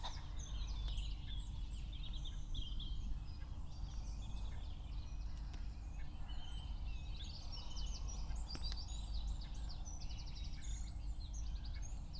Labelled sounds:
European Robin (Erithacus rubecula)
- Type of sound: song